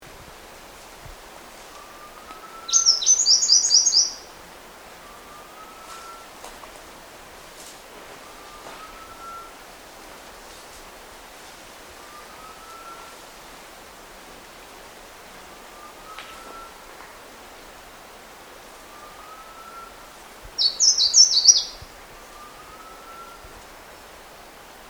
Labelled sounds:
Grey-cheeked Warbler (Phylloscopus poliogenys)
- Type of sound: song
- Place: Bompu, Arunachal Pradesh, India
- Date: 2009-02-15